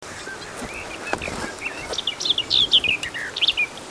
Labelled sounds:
Barred Warbler (Curruca nisoria)
- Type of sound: song
- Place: Międzyodrze, Gryfino, West Pomerania, Poland
- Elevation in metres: 0
- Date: 2014-07-06 12:00